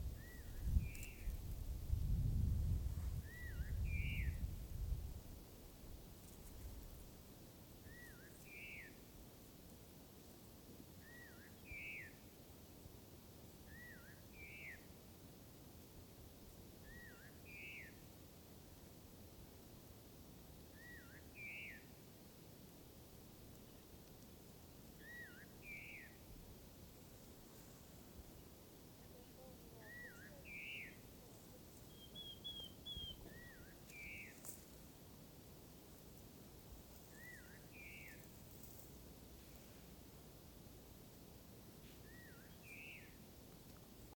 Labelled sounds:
Plain Laughingthrush (Pterorhinus davidi)
- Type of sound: song